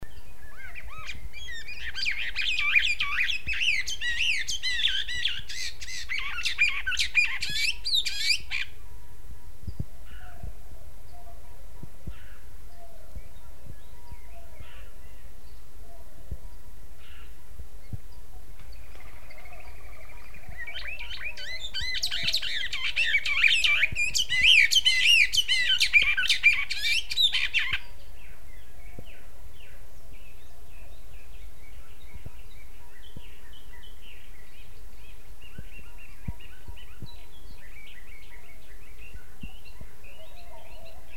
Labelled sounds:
Grey Thrasher (Toxostoma cinereum)
- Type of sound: song, rattles
- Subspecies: cinereum
- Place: El Salto, near Todos Santos, Baja Sur, Mexico
- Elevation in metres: 400
- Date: 2007-03-15 06:05